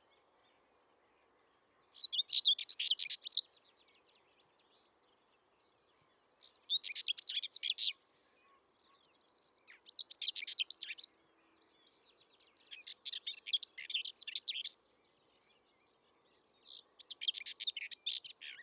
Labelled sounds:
Common Whitethroat (Curruca communis)
- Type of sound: song